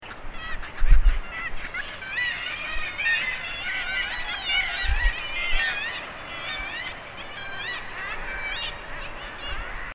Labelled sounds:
Black-legged Kittiwake (Rissa tridactyla)
- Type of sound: call
- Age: adult
- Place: Virkie, Shetland Islands, Scotland, United Kingdom
- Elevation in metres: 50
- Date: 2020-05-17 20:30
- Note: Long calls from pairs at colony